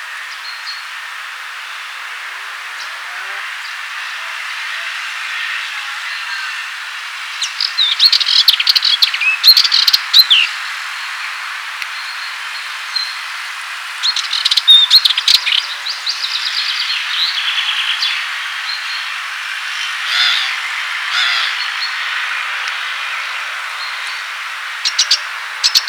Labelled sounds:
Sardinian Warbler (Curruca melanocephala)